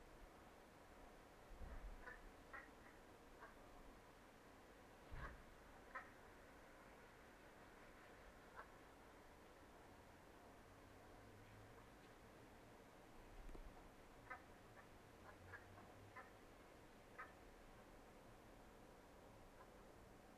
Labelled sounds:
Brant Goose (Branta bernicla)
- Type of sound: nocturnal flight call
- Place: Minnertsga, Waadhoeke, Friesland, Netherlands
- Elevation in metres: 0
- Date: 2021-10-12 23:30